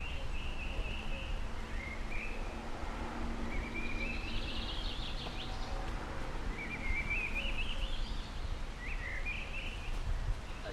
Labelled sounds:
Common Blackbird (Turdus merula)
- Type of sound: song
- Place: Leiden, Leiden, Zuid-Holland, Netherlands
- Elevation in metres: 0
- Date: 2006-05-21 16:14
- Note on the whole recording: Very strange 'song', possibly by a deaf bird